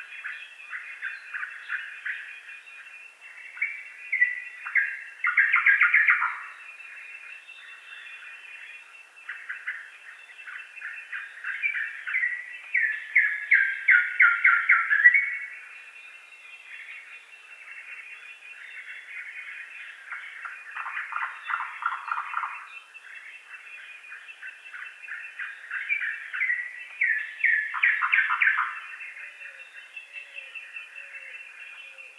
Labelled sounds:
Western Nicator (Nicator chloris)
- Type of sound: song